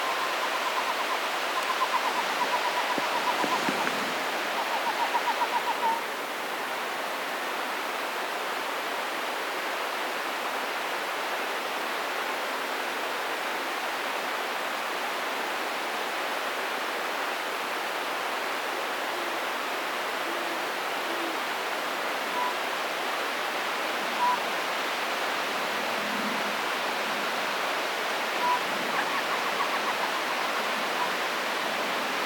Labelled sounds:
Northern Pygmy Owl (Glaucidium californicum)
- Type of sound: call, song
- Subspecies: californicum
- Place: Big Santa Anita Canyon, San Gabriel Mountains, Los Angeles County, California, United States
- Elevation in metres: 600
- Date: 2020-02-17 18:00